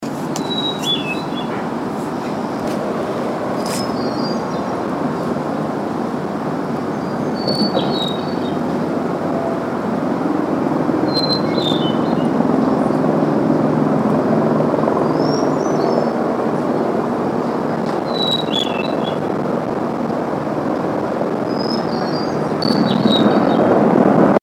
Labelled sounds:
Hermit Thrush (Catharus guttatus)
- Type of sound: song
- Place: Stikine Region (near Skagway), Skagway, Alaska, United States
- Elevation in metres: 200
- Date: 2018-05-29 10:30
- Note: There were people around. But of course that is where the crows are found